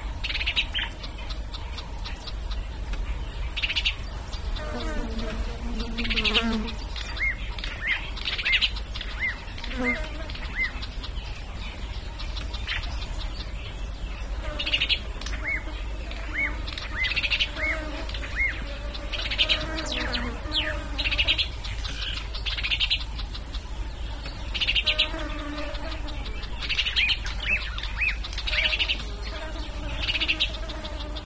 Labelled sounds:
Southern Grey-headed Sparrow (Passer diffusus)
- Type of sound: call